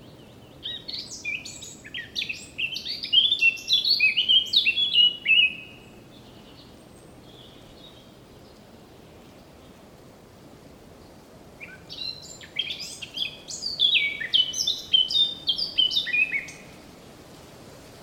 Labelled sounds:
Eurasian Blackcap (Sylvia atricapilla)
- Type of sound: song